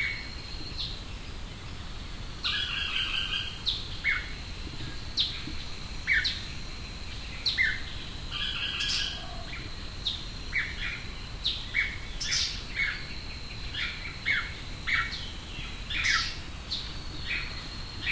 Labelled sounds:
White-collared Foliage-gleaner (Anabazenops fuscus)
- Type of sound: call, dawn song, song
- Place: Parque do Zizo, Sao Paulo State, Brazil
- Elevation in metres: 700
- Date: 2005-11-21 6:30
- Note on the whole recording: montane rainforest. extract from XC624485